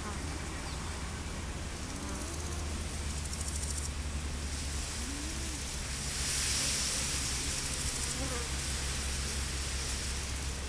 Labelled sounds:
Chrysochraon dispar
- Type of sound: calling song